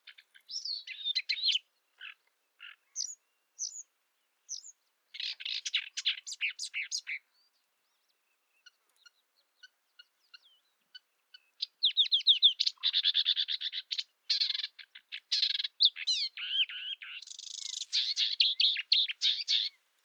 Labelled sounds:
Paddyfield Warbler (Acrocephalus agricola)
- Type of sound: song
- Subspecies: agricola
- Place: Topar, Balkhash District, Almaty Province, Kazakhstan
- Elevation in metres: 360
- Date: 2009-05-14 16:00
- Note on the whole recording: Tall Phragmites reeds. Normalised, 8dB NR, 12dB HP 800Hz